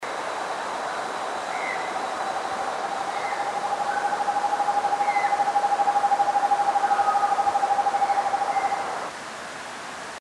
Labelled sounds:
Black-capped Screech Owl (Megascops atricapilla)
- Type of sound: song
- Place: Rio Piavú, Camburi, São Sebastião, São Paulo, Brazil
- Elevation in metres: 25
- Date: 1999-11-01 9:00
- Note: DCB 290-3, near the nest